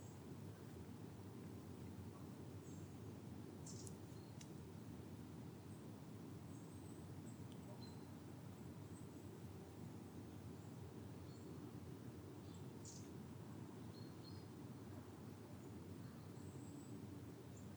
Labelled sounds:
Eurasian Blue Tit (Cyanistes caeruleus)
- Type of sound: call